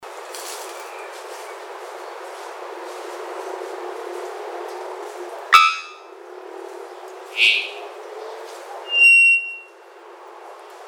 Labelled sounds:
Three-wattled Bellbird (Procnias tricarunculatus)
- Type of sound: song
- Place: La Paz, San Ramón, Provincia de Alajuela, Costa Rica
- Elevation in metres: 1100
- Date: 2019-08-02 13:30